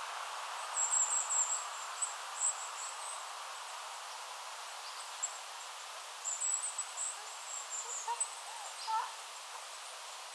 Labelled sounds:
Goldcrest (Regulus regulus)